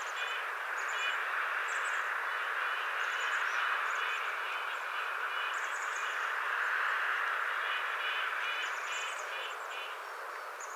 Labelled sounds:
Red-breasted Nuthatch (Sitta canadensis)
- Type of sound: song